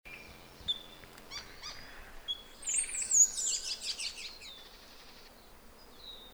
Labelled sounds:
Abert's Towhee (Melozone aberti)
- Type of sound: duet
- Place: Arivaca Creek, Buenos Aires NWR, Pima County, Arizona, United States
- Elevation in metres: 1100
- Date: 2011-08-18 09:37